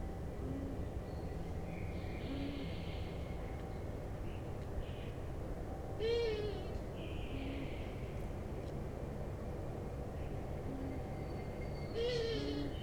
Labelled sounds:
Long-eared Owl (Asio otus)